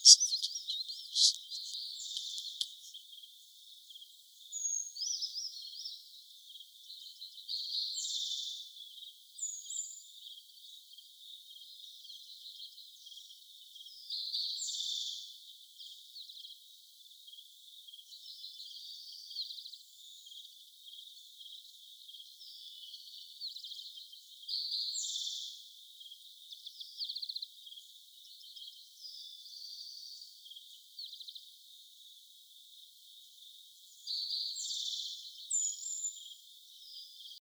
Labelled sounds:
Brown Creeper (Certhia americana)
- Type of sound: song